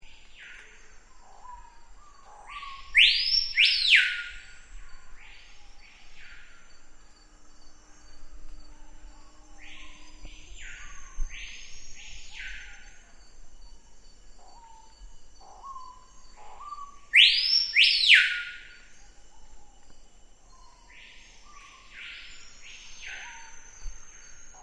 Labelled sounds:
Screaming Piha (Lipaugus vociferans)
- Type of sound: song
- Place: Cristalino Jungle Lodge, MT, Brazil
- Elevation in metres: 260
- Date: 2011-10-16 07:56
- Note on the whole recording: Along the Haffer trail. Typical natural song. Habitat is primary terra firme forest